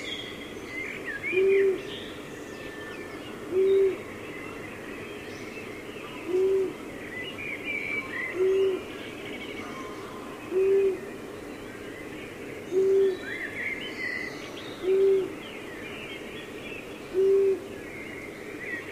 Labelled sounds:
Long-eared Owl (Asio otus)
- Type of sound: call